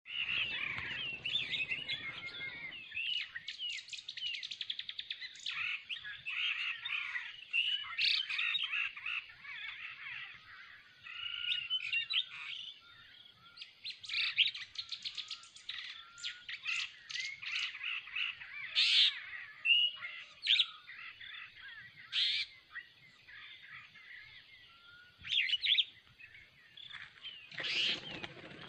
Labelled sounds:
Hildebrandt's Starling (Lamprotornis hildebrandti)
- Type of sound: song
- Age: adult
- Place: Mandegee farm, oloitoktok, Kenya
- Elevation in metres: 1500
- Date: 2020-11-22 5:38